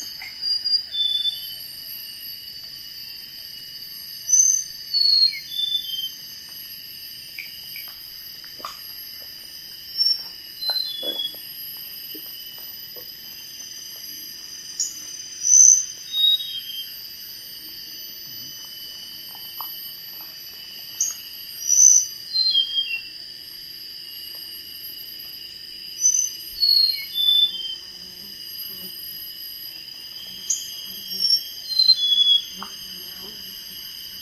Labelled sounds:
Grey-chested Jungle Flycatcher (Cyornis umbratilis)
- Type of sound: song